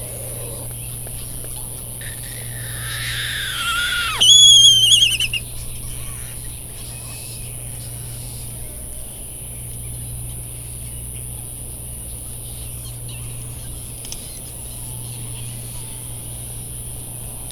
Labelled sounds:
Bonin Petrel (Pterodroma hypoleuca)